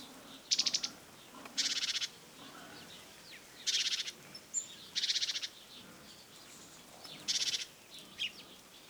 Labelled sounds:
Great Tit (Parus major)
- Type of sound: call
- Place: Gmina Krzemieniewo (near Bojanice), Powiat leszczyński, Wielkopolskie, Poland
- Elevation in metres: 100
- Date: 2022-08-14 09:52
- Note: Small old orchard in a small village adjacent to small cow and pig farm. No edit